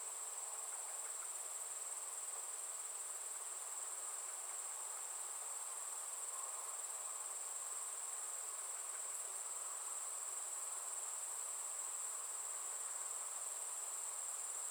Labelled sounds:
Common Blackbird (Turdus merula)
- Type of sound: alarm call, song
- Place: Bobingen / Schwettinger -in Bayern, Germany
- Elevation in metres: 516
- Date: 2018-07-10